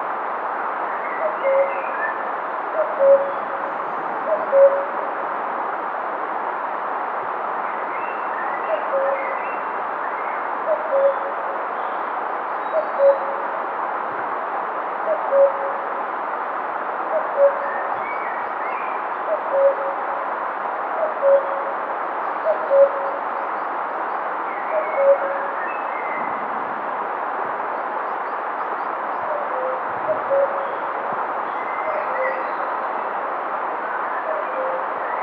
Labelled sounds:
Common Cuckoo (Cuculus canorus)
- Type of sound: song